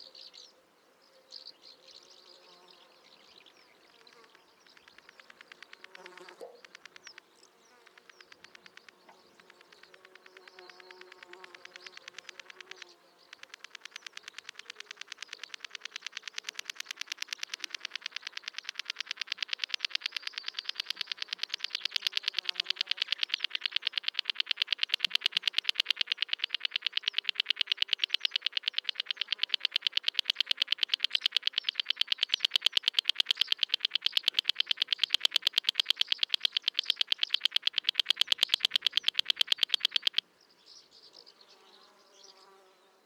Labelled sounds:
Brown Bush Warbler (Locustella luteoventris)
- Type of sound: song